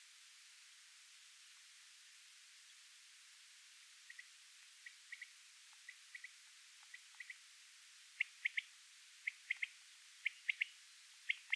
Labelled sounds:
Common Quail (Coturnix coturnix)
- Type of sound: call, song
- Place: Rougon, Alpes-de-Haute-Provence, Provence-Alpes-Côte d'Azur, France
- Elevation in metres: 1200
- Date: 2019-07-11 05:30
- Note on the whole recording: das Erwachen der Feldlerchen